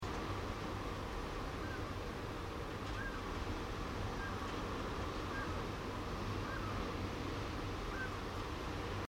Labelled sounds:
Great Spotted Cuckoo (Clamator glandarius)
- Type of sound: call, flight call, nocturnal flight call
- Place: Premià de Mar, Spain
- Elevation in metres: 0
- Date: 2021-03-11 01:00